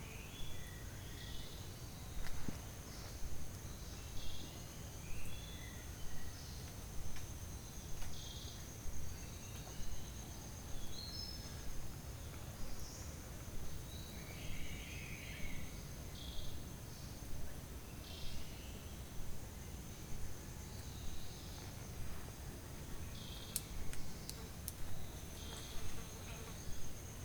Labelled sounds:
Dark-necked Tailorbird (Orthotomus atrogularis)
- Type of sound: song
- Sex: male
- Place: Protection forest, five point count on forest interior, Laos university demostration forest, Vientiane Prefecture, Laos
- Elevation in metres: 340
- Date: 2018-11-08 08:30
- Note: Male heard on forest interior maybe from the understory. Not very vocal, actually I do not know if they were on the breeding season?